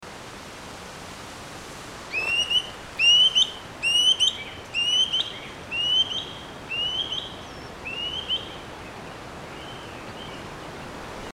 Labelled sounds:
Thick-billed Cuckoo (Pachycoccyx audeberti)
- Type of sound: song
- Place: Dzalanyama Forest Reserve, Lilongwe, Central Region, Malawi
- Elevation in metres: 1200
- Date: 2023-09-26